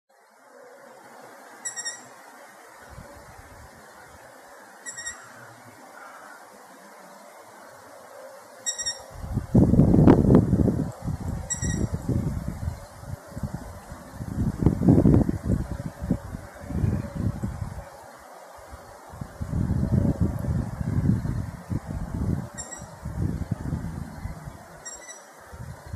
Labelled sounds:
Long-eared Owl (Asio otus)
- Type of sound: call
- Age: juvenile
- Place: Colfiorito Regional Park, Umbria Region, Italy
- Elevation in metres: 800
- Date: 2013-05-31 21:00
- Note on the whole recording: A juvenile in an european black pine forest just outside the Park's borders responded to adult's call (playback).Sound filtered to reduce wind's noise